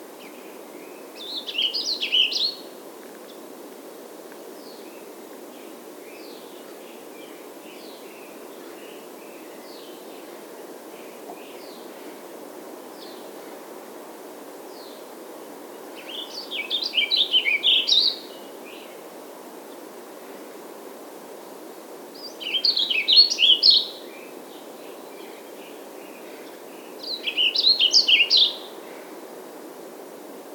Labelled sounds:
Warbling Vireo (Vireo gilvus)
- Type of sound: song
- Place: Big Rock Creek Road, San Gabriel Mountains, Los Angeles County, California, United States
- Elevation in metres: 1800
- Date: 2019-06-02 14:16
- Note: Recorded along a canyon bottom with canyon live oak, incense cedar, bigcone Dougas-fir, and bigleaf maple. Recorded at a range of about 5 meters. Equipment: Sony PCM-M10, Sennheiser ME62, and a Telinga 22 inch parabola mounted on a tripod